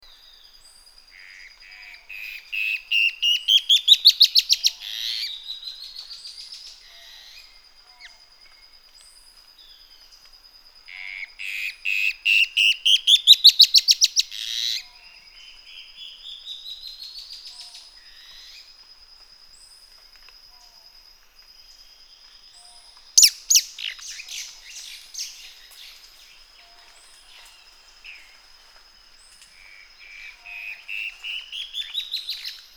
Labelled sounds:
Dusky-throated Antshrike (Thamnomanes ardesiacus)
- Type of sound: call, song
- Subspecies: ardesiacus
- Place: Explorer's Inn, Tambopata, Peru
- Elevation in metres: 150
- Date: 2011-04-11 06:00
- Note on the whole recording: natural vocalizations from a male bird